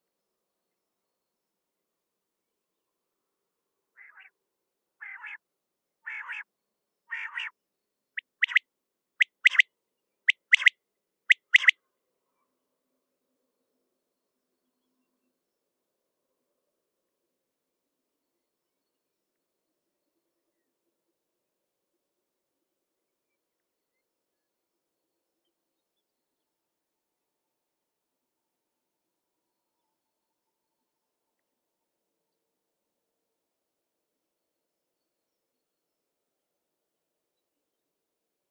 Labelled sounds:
Common Quail (Coturnix coturnix)
- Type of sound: song